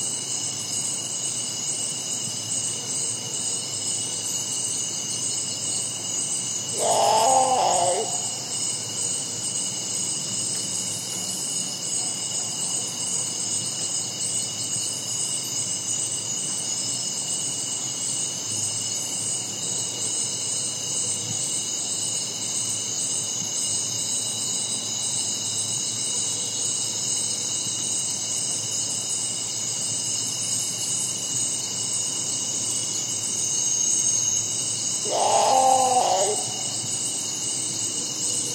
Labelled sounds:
Great Potoo (Nyctibius grandis)
- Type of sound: song